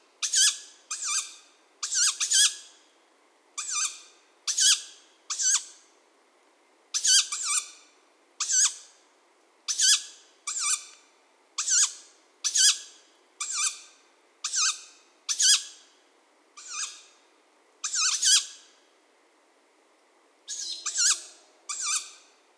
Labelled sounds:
Tawny Owl (Strix aluco)
- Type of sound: begging call